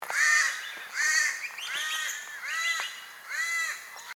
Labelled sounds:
Giant Kingbird (Tyrannus cubensis)
- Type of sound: call
- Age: adult
- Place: Finca La Belen, Camaguey, Cuba
- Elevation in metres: 120
- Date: 2023-01-20 07:30
- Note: About 20m away in palm savanna. Cropped version of XC783828